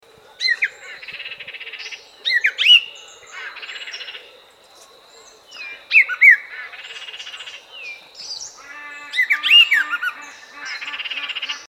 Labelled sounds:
African Hill Babbler (Sylvia abyssinica)
- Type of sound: song
- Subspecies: abyssinica
- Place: Bishangari Forest, Lake Langano, Oromia, Ethiopia
- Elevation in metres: 1600
- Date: 2015-12-24